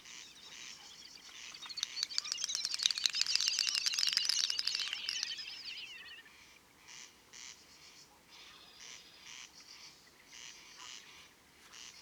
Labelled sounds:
Great Snipe (Gallinago media)
- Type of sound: song
- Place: Dvietes paliene, Latvia
- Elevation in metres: 80
- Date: 2008-05-28 23:00